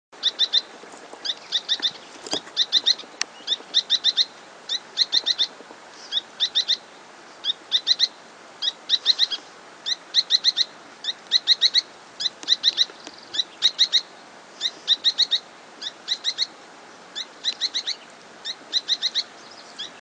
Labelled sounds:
Spix's Spinetail (Synallaxis spixi)
- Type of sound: song
- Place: Campus IFPR, Palmas, Parana, Brazil
- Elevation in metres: 1100
- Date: 2012-09-23 17:00